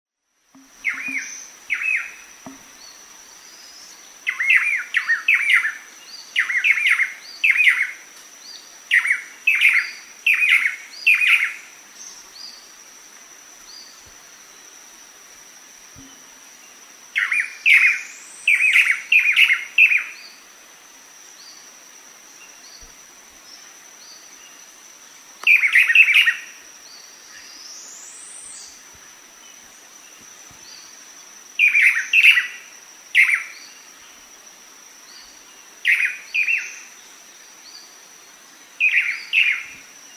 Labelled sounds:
Blue Manakin (Chiroxiphia caudata)
- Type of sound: begging call
- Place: Fracrán - Misiónes, Argentina
- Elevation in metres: 500
- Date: 2015-07-26 17:30